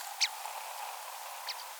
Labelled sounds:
Blyth's Pipit (Anthus godlewskii)
- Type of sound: call, flight call
- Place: Baikal Ringing Station, Tankhoy, Irkutsk, Russian Federation
- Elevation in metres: 440
- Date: 2018-05-15 16:36
- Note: Volume increase and high pass filter used. One bird resting, flew up. A total of 15 birds in the area